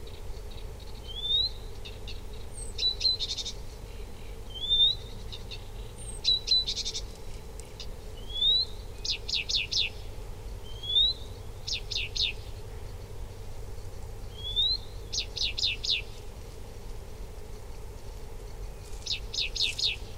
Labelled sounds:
Blyth's Reed Warbler (Acrocephalus dumetorum)